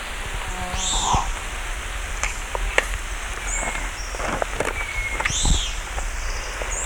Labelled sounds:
Zimmer's Flatbill (Tolmomyias assimilis)
- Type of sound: song
- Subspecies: examinatus
- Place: Rio Grande, Sierra de Imataca, Bolivar, Venezuela
- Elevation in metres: 320
- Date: 1994-07-16